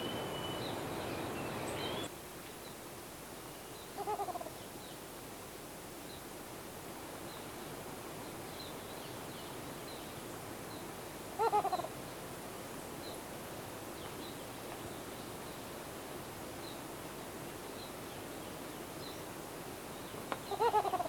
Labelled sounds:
Jocotoco Antpitta (Grallaria ridgelyi)